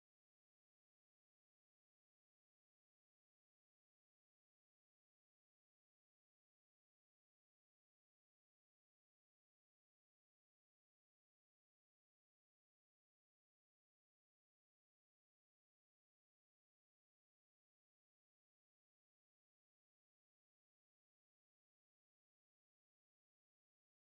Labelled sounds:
Mourning Wheatear (Oenanthe lugens)
- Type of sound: song